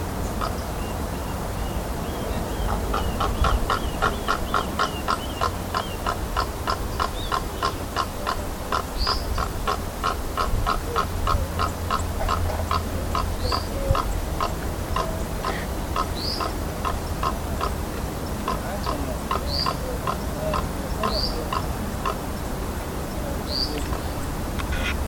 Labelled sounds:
Great Egret (Ardea alba)
- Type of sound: call